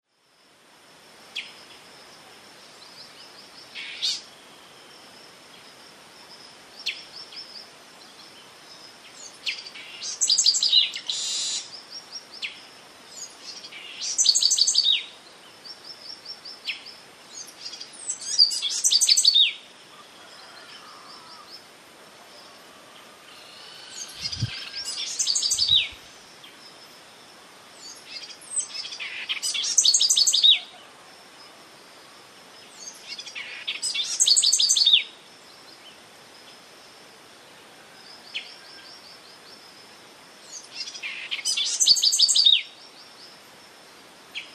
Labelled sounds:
House Wren (Troglodytes aedon)
- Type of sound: call, song
- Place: Reserva Natural La Ceiba (Zapotillo - Loja) Malvas, Ecuador
- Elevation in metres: 260
- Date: 2015-04-22 07:00